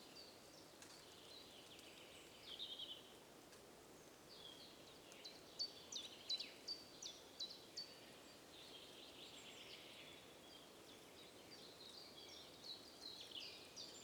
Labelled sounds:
Common Chaffinch (Fringilla coelebs)
- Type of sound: song